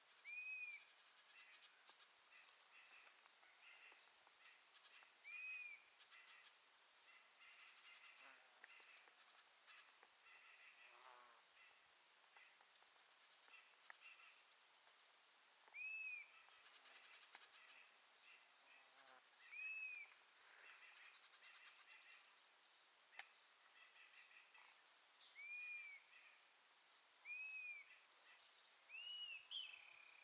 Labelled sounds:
Dusky-capped Flycatcher (Myiarchus tuberculifer)
- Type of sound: call
- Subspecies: olivascens
- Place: Upper Madera Canyon, Santa Cruz County, Arizona, United States
- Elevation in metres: 1730
- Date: 2016-07-02 17:30
- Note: Below Dutch John Spring in Madera Canyon (accessible by trail from Bog Spring Campground and Madera Picnic Area.) Recording filtered for clarity